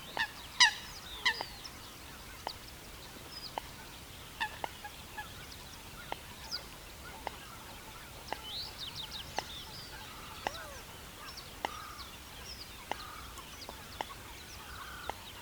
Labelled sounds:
Eurasian Coot (Fulica atra)